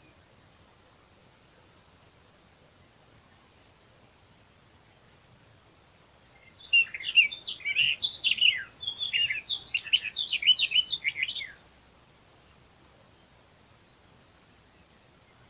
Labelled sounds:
Barred Warbler (Curruca nisoria)
- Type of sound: song